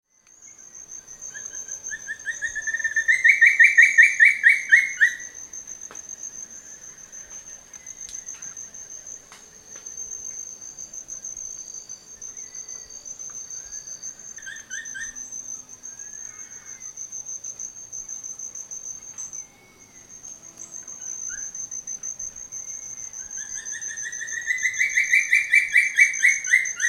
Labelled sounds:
Buff-throated Woodcreeper (Xiphorhynchus guttatus)